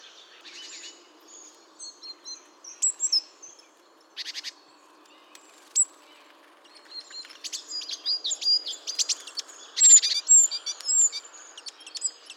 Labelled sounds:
Great Tit (Parus major)
- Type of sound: call, song
- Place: Péruwelz, Hainaut, Wallonie, Belgium
- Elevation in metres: 50
- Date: 2021-02-25 08:00
- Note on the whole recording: Dispute between five birds in the woods. Perhaps two other species : Cyanistes caeruleus and Poecile palustris, but Parus major can imitate these species